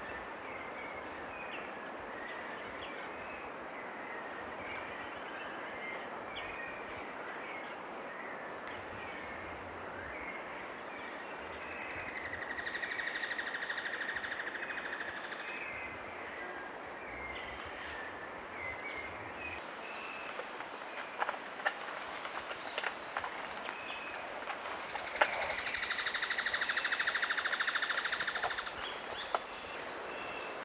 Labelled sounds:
Alagoas Foliage-gleaner (Philydor novaesi)
- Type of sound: song